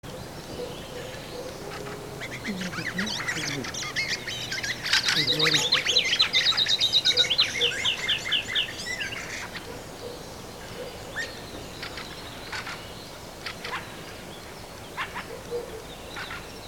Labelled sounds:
Fieldfare (Turdus pilaris)
- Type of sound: song
- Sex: male
- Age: adult
- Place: Khonuu, Momskiy Natsional'nyy Ulus, Respublika Sakha (Yakutiya), Russian Federation
- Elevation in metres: 200
- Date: 2021-06-06 02:00